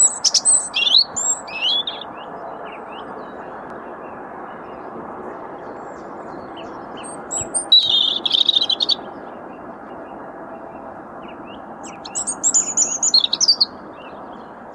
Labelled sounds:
European Robin (Erithacus rubecula)
- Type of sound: song